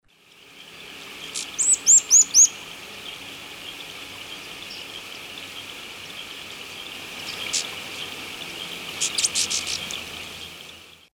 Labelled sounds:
Viridian Metaltail (Metallura williami)
- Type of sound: flight call, song
- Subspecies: atrigularis
- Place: Azuay: upper Gualaceo-Limón road, Ecuador
- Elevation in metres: 3300